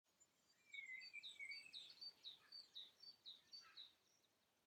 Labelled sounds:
Great Tit (Parus major)
- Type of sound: song
- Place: Gubbio, Provincia di Perugia, Umbria, Italy
- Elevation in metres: 650
- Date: 2017-04-01 06:30